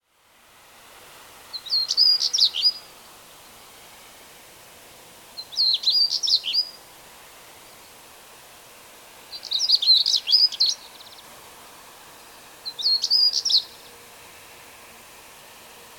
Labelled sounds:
European Stonechat (Saxicola rubicola)
- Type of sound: song
- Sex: male
- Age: adult
- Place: Flughafen Belpmoos, Bern, Switzerland
- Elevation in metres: 500
- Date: 2020-04-03 06:45
- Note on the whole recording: Amplified parts to same level due to different microphone settings, then "Equalization" in Audacity to remove low frequency background noise <2.5khz